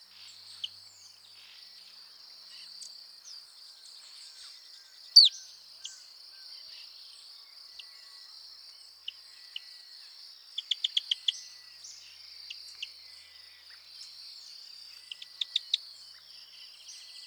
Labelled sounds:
Rufous-sided Crake (Laterallus melanophaius)
- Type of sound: call